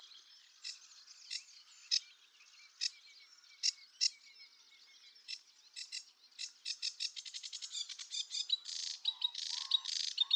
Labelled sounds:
Sedge Warbler (Acrocephalus schoenobaenus)
- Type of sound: song
- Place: Tacumshin Lake (East End), County Wexford, Ireland
- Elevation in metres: 0
- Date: 2022-04-30 08:00